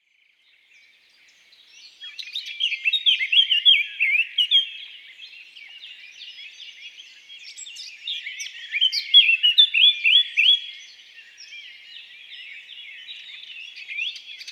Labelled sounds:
Eurasian Blackcap (Sylvia atricapilla)
- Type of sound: song
- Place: Sierra de las Nieves (near Ojén), Málaga, Andalusia, Spain
- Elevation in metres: 850
- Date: 2014-06-11 08:00